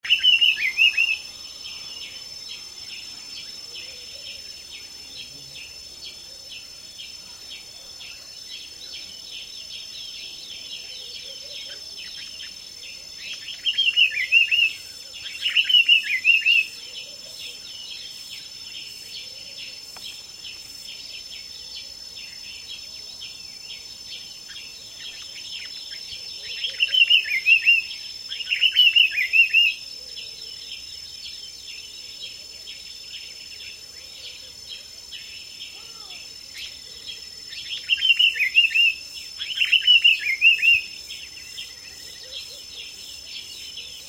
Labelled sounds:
African Paradise Flycatcher (Terpsiphone viridis)
- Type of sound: call
- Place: Grahamstown, Western District, Eastern Cape, South Africa
- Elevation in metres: 600
- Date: 2015-12-08 04:30
- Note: Bird calling from a tree in a suburban garden in the dawn chorus